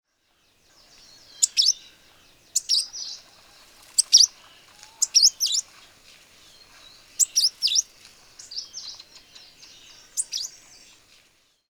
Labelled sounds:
Blyth's Leaf Warbler (Phylloscopus reguloides)
- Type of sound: call
- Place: Tungnath, Uttarakhand, India
- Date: 2019-04-21 5:42